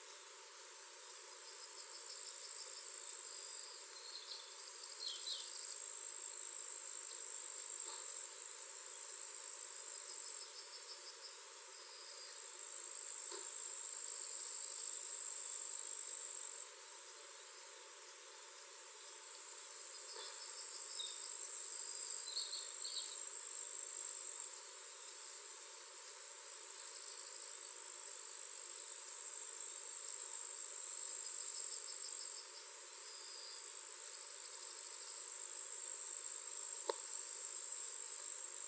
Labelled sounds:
European Robin (Erithacus rubecula)
- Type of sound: song